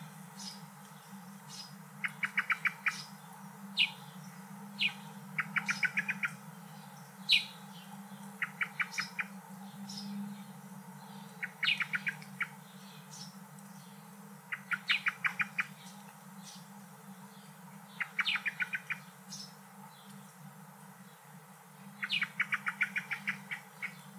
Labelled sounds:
Common Blackbird (Turdus merula)
- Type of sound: call